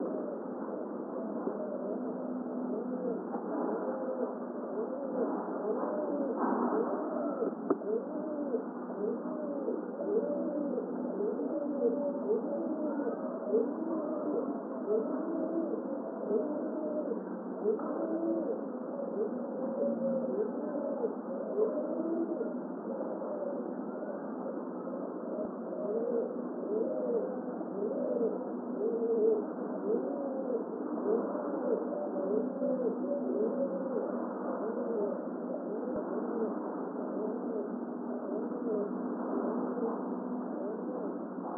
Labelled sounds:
Rock Dove (Columba livia)
- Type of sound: song
- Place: Peyriac-de-Mer, Aude, Languedoc-Roussillon, France
- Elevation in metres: 10
- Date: 2014-03-13 11:00
- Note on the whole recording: On the roof of a house of the village. Many interferences